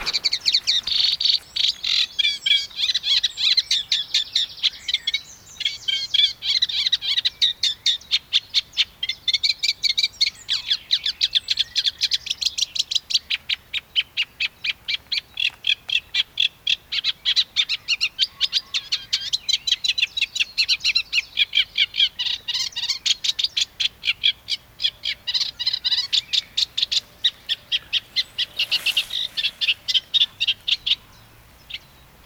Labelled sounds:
Eurasian Reed Warbler (Acrocephalus scirpaceus)
- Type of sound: song
- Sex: male
- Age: adult
- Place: Arrondissement d'Abbeville (near Port-le-Grand), Somme, Hauts-de-France, France
- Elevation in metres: 10
- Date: 2021-05-16 17:30